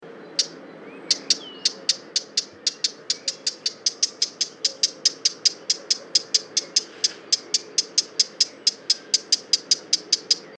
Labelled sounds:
Eurasian Blackcap (Sylvia atricapilla)
- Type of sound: alarm call
- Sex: male
- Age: adult
- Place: Genoa (near Genova), Città Metropolitana di Genova, Liguria, Italy
- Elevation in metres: 140
- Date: 2021-03-31 17:00